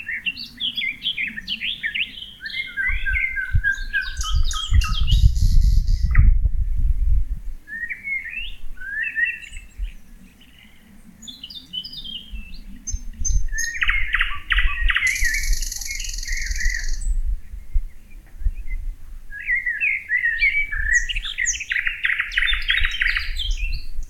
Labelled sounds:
Thrush Nightingale (Luscinia luscinia)
- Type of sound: song